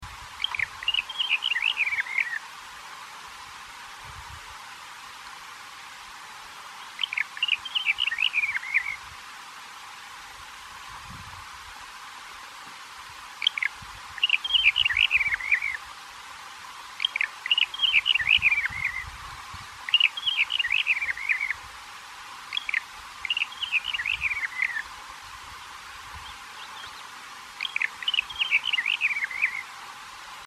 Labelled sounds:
Red-rumped Wheatear (Oenanthe moesta)
- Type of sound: song
- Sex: male
- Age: adult
- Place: Aït Ali Ou Haddou, Province de Boulemane, Fès-Meknès, Morocco
- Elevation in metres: 1600
- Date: 2020-01-24 11:00
- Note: Editing: High-pass filter, some amplification. Equipment: Olympus LS-12 digital recorder with internal microphone